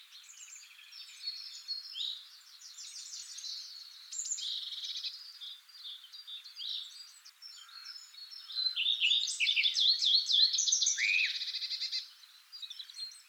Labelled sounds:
Common Redstart (Phoenicurus phoenicurus)
- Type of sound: song